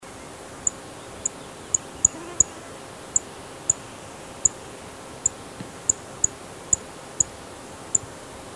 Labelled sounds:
Rustic Bunting (Emberiza rustica)
- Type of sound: male alarm
- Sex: male
- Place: Hailuoto, Finland
- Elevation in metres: 2
- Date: 1982-07-01
- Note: Ref. tape A 483-518